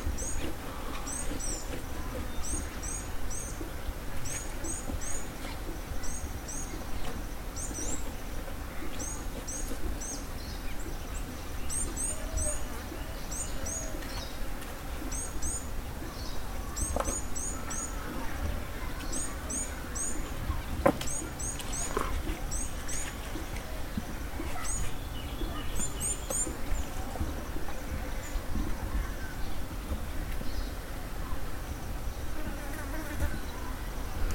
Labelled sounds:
Red-cheeked Cordon-bleu (Uraeginthus bengalus)
- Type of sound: song